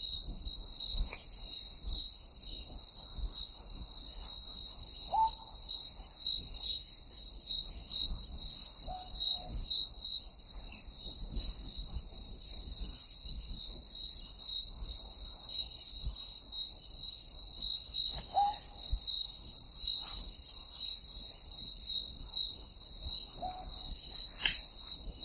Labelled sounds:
Sunda Scops Owl (Otus lempiji)
- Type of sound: song